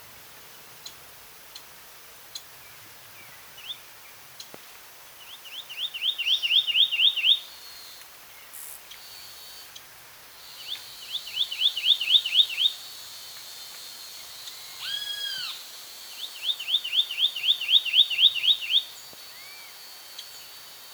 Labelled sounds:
Lemon-chested Greenlet (Hylophilus thoracicus)